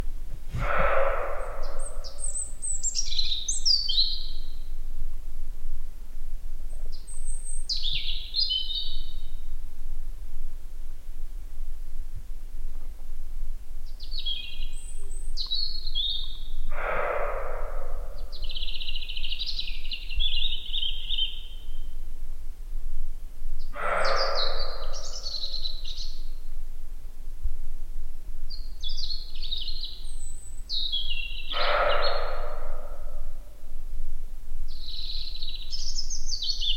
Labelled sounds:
European Robin (Erithacus rubecula)
- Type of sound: song
- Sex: male
- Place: Gmina Komańcza, sanocki, Województwo podkarpackie, Poland
- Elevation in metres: 650
- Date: 2018-04-27 20:00
- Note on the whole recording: with male roe-deer bark